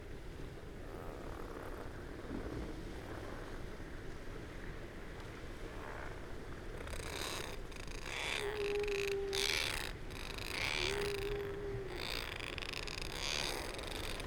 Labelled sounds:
Razorbill (Alca torda)
- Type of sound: call
- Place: Marloes and St. Brides, Pembrokeshire, Wales, United Kingdom
- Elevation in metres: 10
- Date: 2016-05-16 17:29
- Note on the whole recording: Razorbill call ... not filtered ... parabolic ... background noise ... possibly a grey seal in there as well